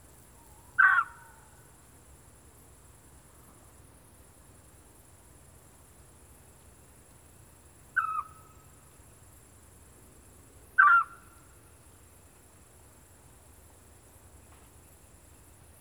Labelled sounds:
Eurasian Scops Owl (Otus scops)